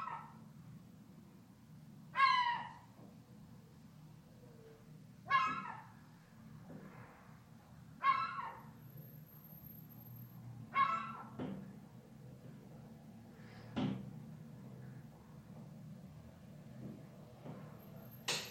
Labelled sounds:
European Herring Gull (Larus argentatus)